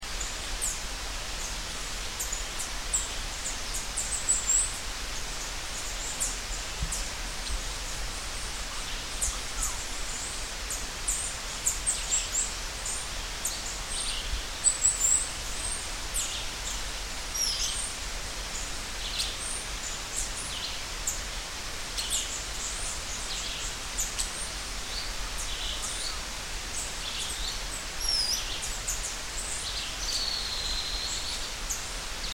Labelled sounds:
Brown Tanager (Orchesticus abeillei)
- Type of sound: call, song
- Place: Morro do Cachorro, Blumenau, Santa Catarina, Brazil
- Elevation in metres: 500
- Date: 2009-01-13